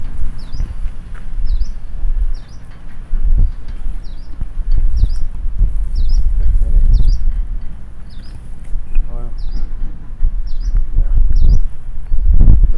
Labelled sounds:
Hume's Leaf Warbler (Phylloscopus humei)
- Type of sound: call
- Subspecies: humei
- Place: Al Jahra, Kuwait
- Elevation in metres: 240
- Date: 2017-01-06 11:30
- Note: Enhanced recording. Two wintering birds at Al Abraq, calling spontaneously. Artificial acacia/palm grove